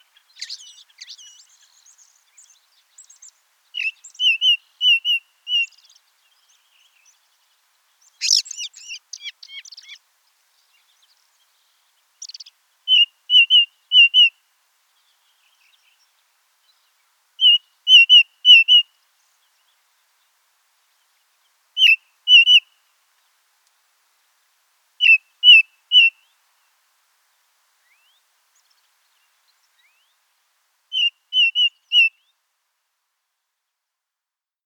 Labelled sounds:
Ring Ouzel (Turdus torquatus)
- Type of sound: song